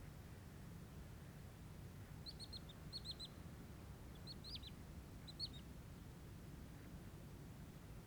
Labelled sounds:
Wood Sandpiper (Tringa glareola)
- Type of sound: call
- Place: Gmina Rydzyna (near Dąbcze), leszczyński, Greater Poland Voivodeship, Poland
- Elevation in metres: 90
- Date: 2019-08-27 04:25